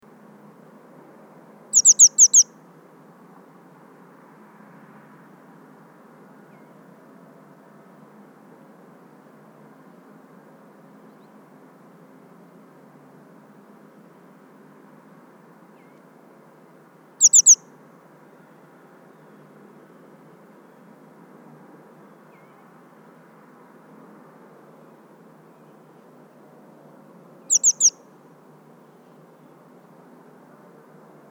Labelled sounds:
Buff-bellied Pipit (Anthus rubescens)
- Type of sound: call
- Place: Woodmont Orchard Hollis, Hillsborough County, New Hampshire, United States
- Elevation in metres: 120
- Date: 2019-11-27 12:30